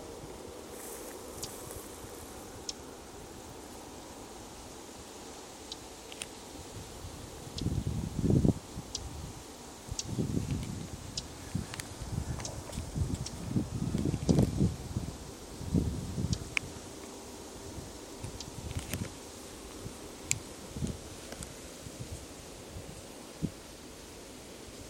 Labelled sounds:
Dusky Warbler (Phylloscopus fuscatus)
- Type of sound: call